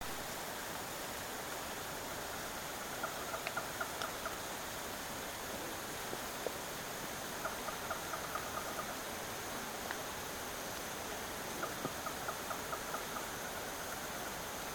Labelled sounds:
Flores Scops Owl (Otus alfredi)
- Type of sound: call
- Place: Golo Lusang, Flores, Indonesia
- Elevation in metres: 1100
- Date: 2015-10-10 04:30
- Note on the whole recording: same birds then other registration